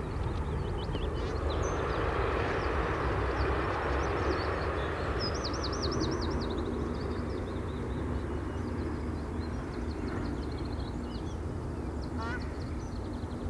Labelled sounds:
Bar-headed Goose (Anser indicus)